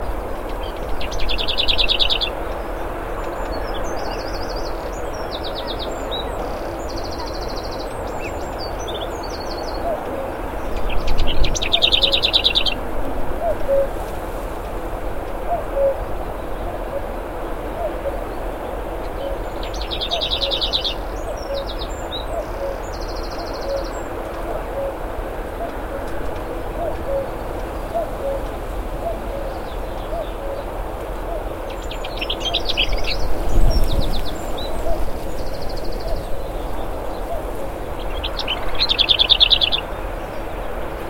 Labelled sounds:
Lesser Whitethroat (Curruca curruca)
- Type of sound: song
- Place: Oostvoornse Meer, Oostvoorne, Zuid-Holland, Netherlands
- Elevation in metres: 0
- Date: 2011-05-01 9:00